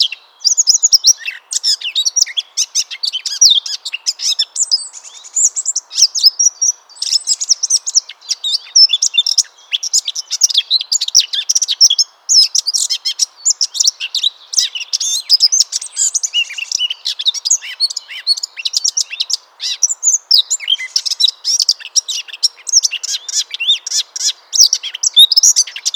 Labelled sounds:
Eurasian Blackcap (Sylvia atricapilla)
- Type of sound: subsong